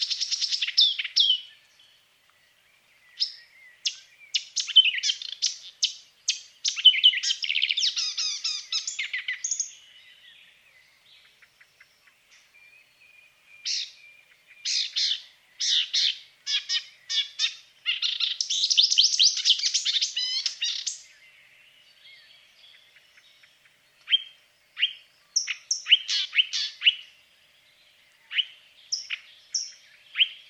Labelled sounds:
Marsh Warbler (Acrocephalus palustris)
- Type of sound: song